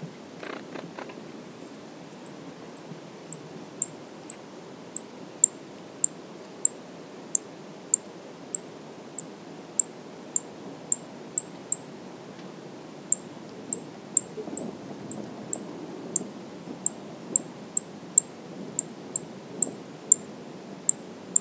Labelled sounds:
Bell's Sparrow (Artemisiospiza belli)
- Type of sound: call